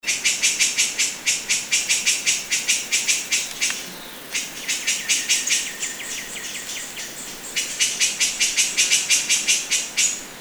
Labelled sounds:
Red-crowned Ant Tanager (Habia rubica)
- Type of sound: chamado
- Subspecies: rubica
- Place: PE Intervales, Ribeirao Grande-SP, São Paulo, Brazil
- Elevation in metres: 950
- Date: 2017-03-23 15:45